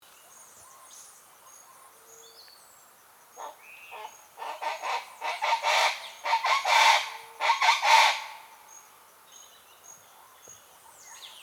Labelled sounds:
Rufous-headed Chachalaca (Ortalis erythroptera)
- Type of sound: call
- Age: adult
- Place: Colibri Trail, Rio Ayampe Reserve, Manabí Province, Ecuador
- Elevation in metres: 30
- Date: 2022-02-25 09:30
- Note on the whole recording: About 20m away in canopy of tropical forest